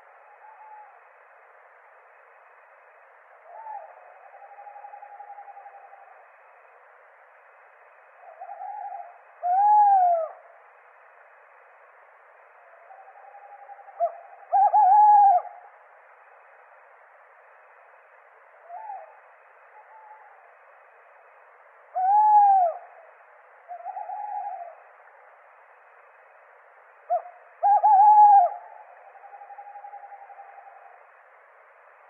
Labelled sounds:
Tawny Owl (Strix aluco)
- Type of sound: call